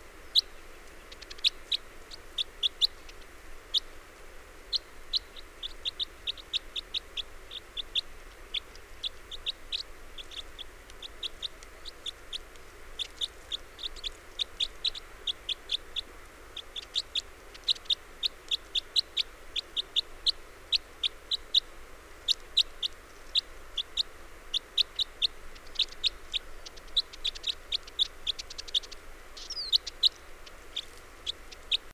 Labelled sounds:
Red Crossbill (Loxia curvirostra)